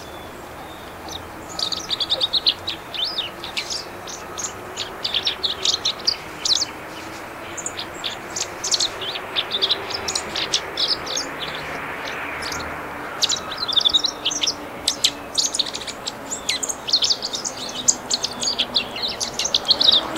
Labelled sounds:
Dark-eyed Junco (Junco hyemalis)